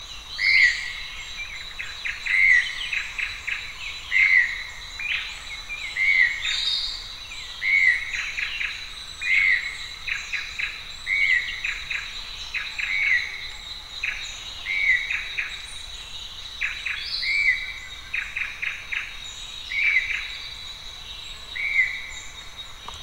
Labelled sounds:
Channel-billed Toucan (Ramphastos vitellinus)
- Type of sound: song
- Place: Crasto forest, Sergipe, Brazil
- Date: 2004-02-03 08:30
- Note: ID certainty 90%. (Archiv. tape 306 side A track 22 seq. A)